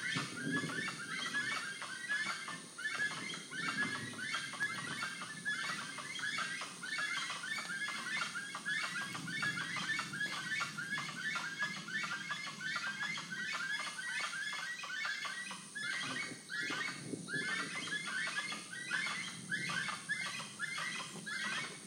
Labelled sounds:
Grey-headed Chachalaca (Ortalis cinereiceps)
- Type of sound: alarm call